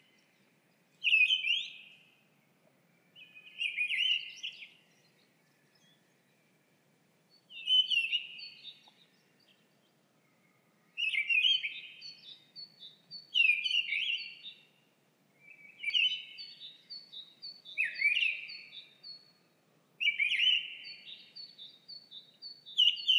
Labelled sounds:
Mistle Thrush (Turdus viscivorus)
- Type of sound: song
- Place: Landkreis Dahme-Spreewald (near Heidesee), Brandenburg, Germany
- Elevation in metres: 40
- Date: 2022-05-19 04:17